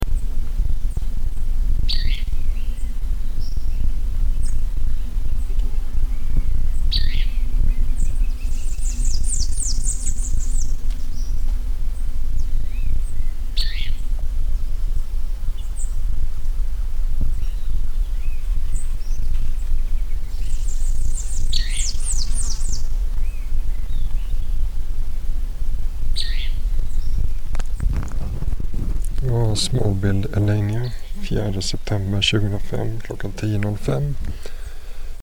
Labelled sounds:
Lesser Elaenia (Elaenia chiriquensis)
- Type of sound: call
- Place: Morro de Calzada, San Martin, Peru
- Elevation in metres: 1000
- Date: 2005-09-04 10:00